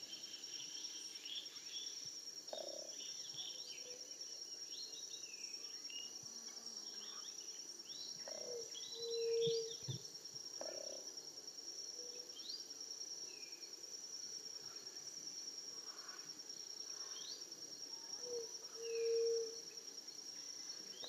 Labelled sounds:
Green Ibis (Mesembrinibis cayennensis)
- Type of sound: call